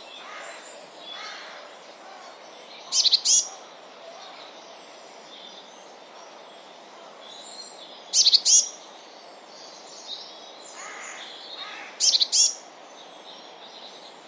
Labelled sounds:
Eurasian Blue Tit (Cyanistes caeruleus)